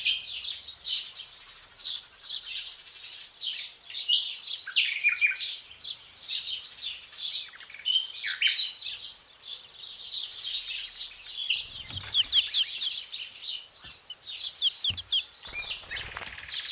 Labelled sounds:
House Sparrow (Passer domesticus)